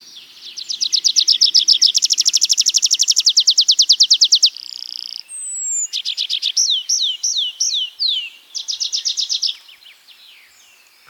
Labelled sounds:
Tree Pipit (Anthus trivialis)
- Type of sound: flight song
- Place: Siblinger Randen, Siblingen SH, Switzerland
- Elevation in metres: 787
- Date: 2011-05-29 07:00